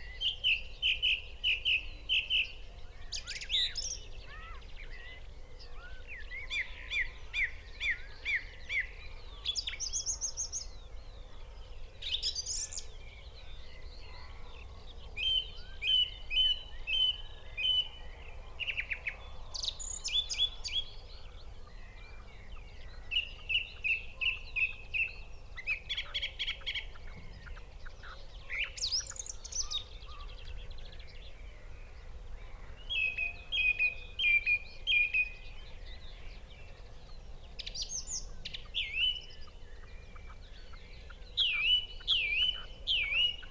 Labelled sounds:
Song Thrush (Turdus philomelos)
- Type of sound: song